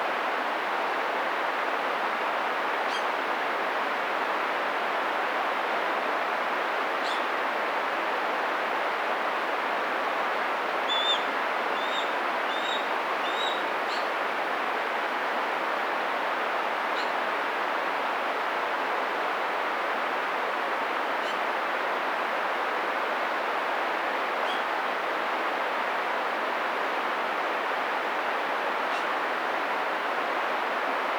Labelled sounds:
Harris's Hawk (Parabuteo unicinctus)